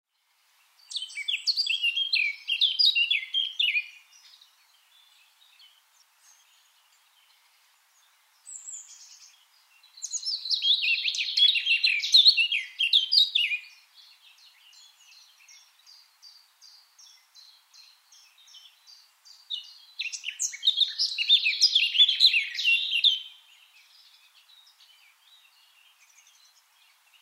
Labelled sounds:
Eurasian Blackcap (Sylvia atricapilla)
- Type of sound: song
- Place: Zeedennen, Meijendel, Wassenaar, ZH, Netherlands
- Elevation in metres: 4
- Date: 2014-06-13 05:25